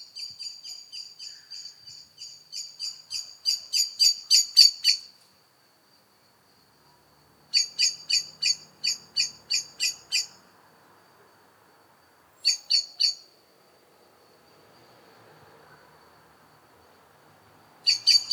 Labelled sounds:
Common Blackbird (Turdus merula)